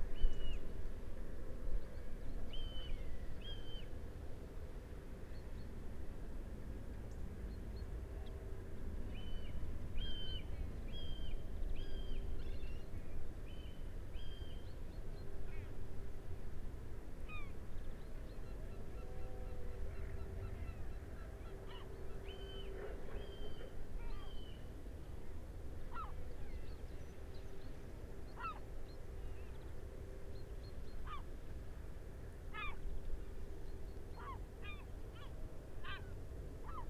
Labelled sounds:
Common Buzzard (Buteo buteo)